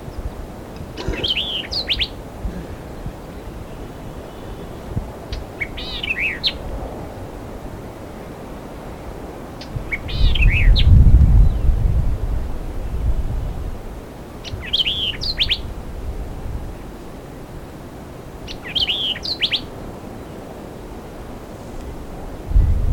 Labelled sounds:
White-eyed Vireo (Vireo griseus)
- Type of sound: song